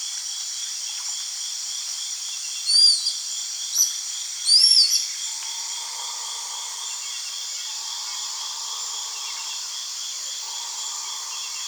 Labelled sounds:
Double-toothed Kite (Harpagus bidentatus)
- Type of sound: song
- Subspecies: bidentatus
- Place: Sani Lodge, Sucumbíos, Ecuador
- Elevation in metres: 240
- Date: 2019-06-07 08:00